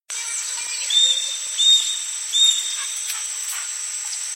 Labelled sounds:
White Hawk (Pseudastur albicollis)
- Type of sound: alarm call, call
- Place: Roura, Beauséjour, French Guiana
- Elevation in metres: 110
- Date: 2018-05-12 10:30
- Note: First calls I heard which I could not identify one year long until I finally see the bird calling at the same place